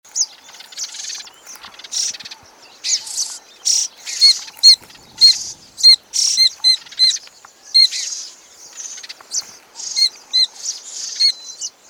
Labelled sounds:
Grey-capped Social Weaver (Pseudonigrita arnaudi)
- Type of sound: call
- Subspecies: australoabyssinicus
- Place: Mega-Soda area, Oromia, Ethiopia
- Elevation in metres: 1500
- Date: 2015-12-20
- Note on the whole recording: calls from birds in a mixed species flock